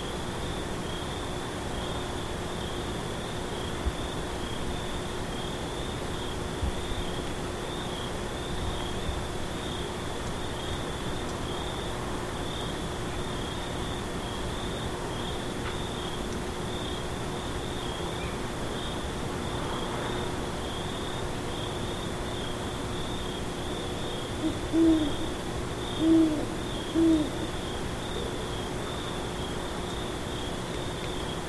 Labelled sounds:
Great Horned Owl (Bubo virginianus)
- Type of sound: call